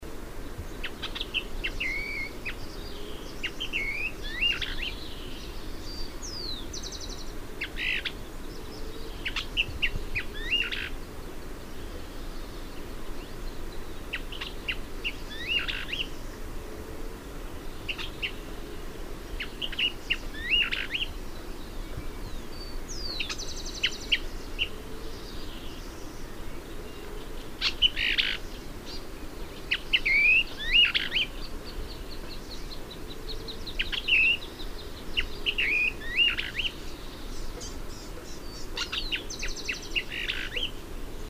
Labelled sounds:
Highland Elaenia (Elaenia obscura)
- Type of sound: song
- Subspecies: obscura
- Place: Acobamba 11°46'S - 74°47'W, Huancayo, Peru
- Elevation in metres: 2318
- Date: 2007-05-25